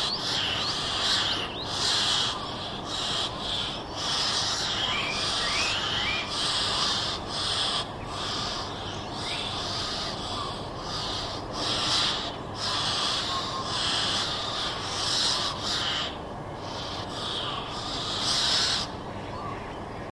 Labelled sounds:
Fawn-breasted Bowerbird (Chlamydera cerviniventris)
- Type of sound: call